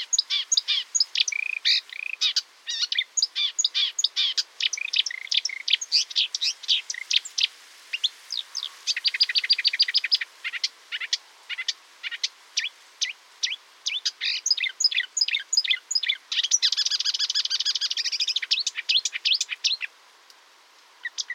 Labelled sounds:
Marsh Warbler (Acrocephalus palustris)
- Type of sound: imitation